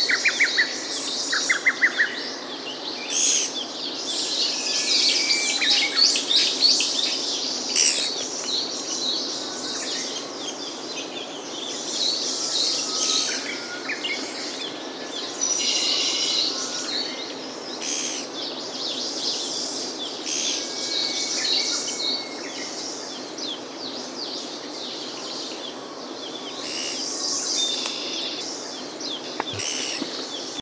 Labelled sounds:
Japanese Pygmy Woodpecker (Yungipicus kizuki)